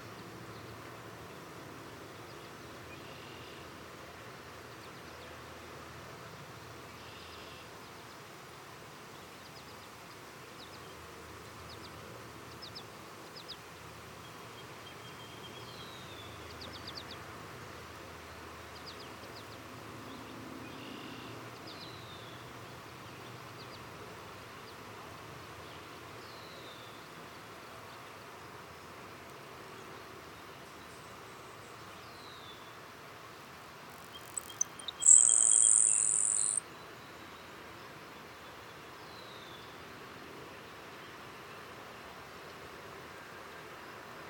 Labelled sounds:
Grasshopper Sparrow (Ammodramus savannarum)
- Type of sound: song